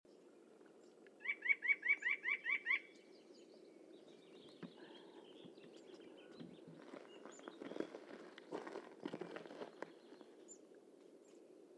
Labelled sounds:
White-breasted Nuthatch (Sitta carolinensis)
- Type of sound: call, song
- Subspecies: tenuissima
- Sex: male
- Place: Lava Beds National Monument, Siskiyou County, California, United States
- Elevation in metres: 1600
- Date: 2015-04-21 06:30
- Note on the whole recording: While recording a nearby WBNU singing a slow song, a distant WBNU gave both rapid song and disyllabic quank calls (very faint) and the close bird immediately switched to a rapid song. After several phrases, it flew in the direction of the distant bird, began singing the slow song again. Used some low filtering on my Nagra seven recorder